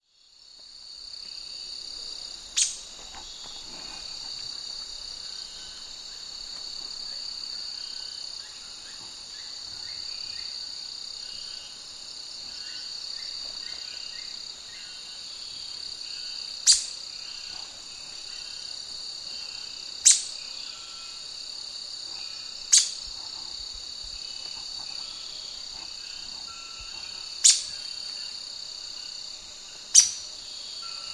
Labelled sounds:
Chestnut-crowned Gnateater (Conopophaga castaneiceps)
- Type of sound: call
- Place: Plataforma, San Martin, Peru
- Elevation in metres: 1600
- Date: 2016-07-11 08:30